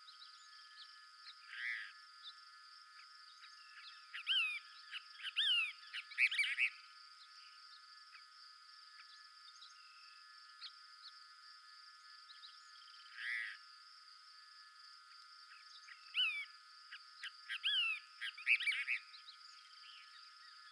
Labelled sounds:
Cassin's Kingbird (Tyrannus vociferans)
- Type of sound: song